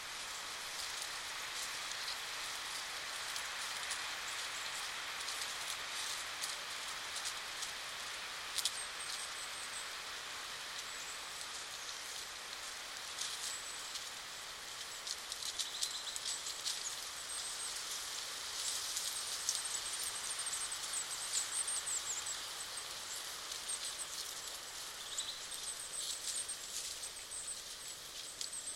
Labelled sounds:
Goldcrest (Regulus regulus)
- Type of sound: subsong